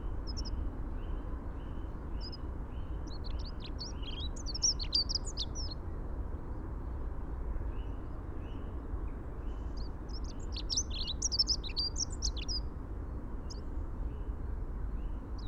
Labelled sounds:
Dunnock (Prunella modularis)